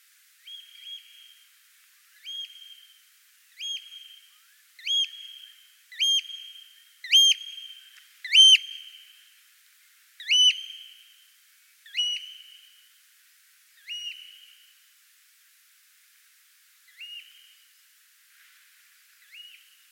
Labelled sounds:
Eurasian Oystercatcher (Haematopus ostralegus)
- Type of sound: flight call
- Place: Highland, Scotland, United Kingdom
- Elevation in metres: 220
- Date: 2016-05-06 22:00